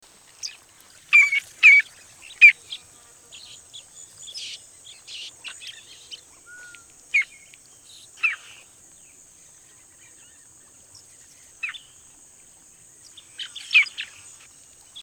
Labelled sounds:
Stilt Sandpiper (Calidris himantopus)
- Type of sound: call
- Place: Puerto Hamburgo, Riberalta, Beni, Bolivia
- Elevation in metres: 130
- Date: 2013-08-30 16:20
- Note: natural vocalization; calls from a pair of birds in flight